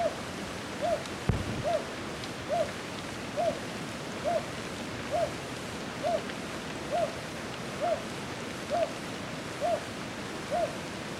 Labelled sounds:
Jocotoco Antpitta (Grallaria ridgelyi)